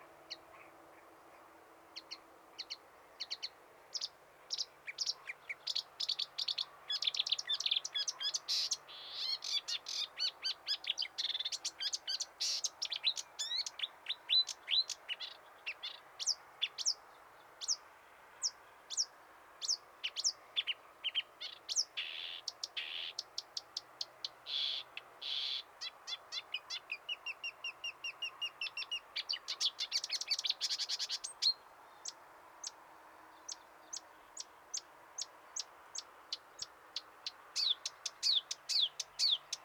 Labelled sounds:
Marsh Warbler (Acrocephalus palustris)
- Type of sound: song